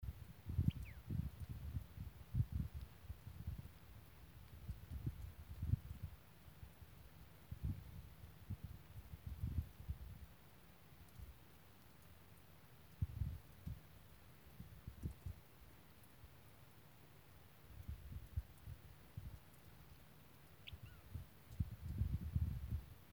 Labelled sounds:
White-tailed Shrike-Tyrant (Agriornis albicauda)
- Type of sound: call
- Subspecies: pollens
- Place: Cuenca, Azuay, Ecuador
- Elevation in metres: 2880
- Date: 2019-10-10 09:00